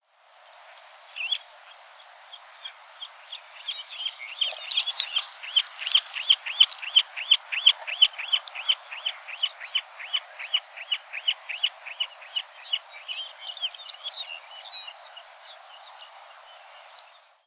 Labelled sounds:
Semipalmated Plover (Charadrius semipalmatus)
- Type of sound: call, song
- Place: St. Paul Island, Alaska, United States
- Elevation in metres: 0
- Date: 2012-06-12 18:00